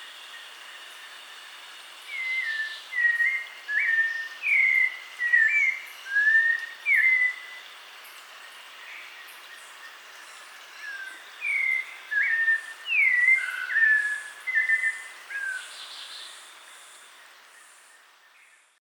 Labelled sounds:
White-necked Thrush (Turdus albicollis)
- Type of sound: song